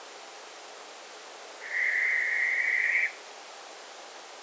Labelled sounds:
Western Barn Owl (Tyto alba)
- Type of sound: nocturnal flight call
- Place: Amsterdam, Amsterdam, Noord-Holland, Netherlands
- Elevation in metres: 0
- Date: 2020-09-10 01:40
- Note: Parabolic nocmigrecording suburban area between waterfront and lakeside/park. Volume added, noisereduction and highpass filter